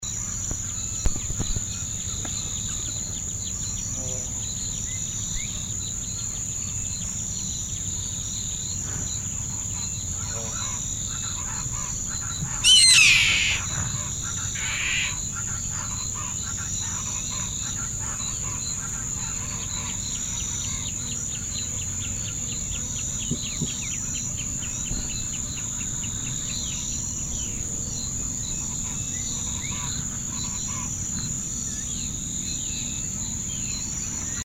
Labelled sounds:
Yellow-headed Caracara (Milvago chimachima)
- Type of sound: song
- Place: Trinidad, Casanare, Colombia
- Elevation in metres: 300
- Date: 2011-06-12 08:00